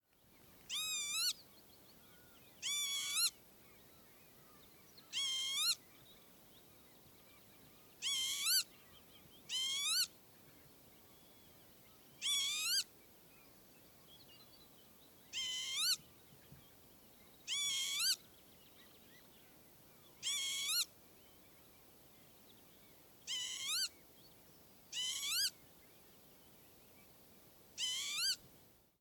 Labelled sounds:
Northern Lapwing (Vanellus vanellus)
- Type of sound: alarm call, call
- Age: adult
- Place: Herdla, Askøy, Vestland, Norway
- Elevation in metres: 20
- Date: 2021-05-10 06:30
- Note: A couple with chicks nearby